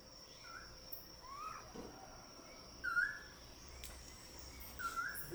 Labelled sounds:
Short-tailed Nighthawk (Lurocalis semitorquatus)
- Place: Lençóis, Lençóis, Bahia, Brazil
- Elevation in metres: 400
- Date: 2021-01-15 05:30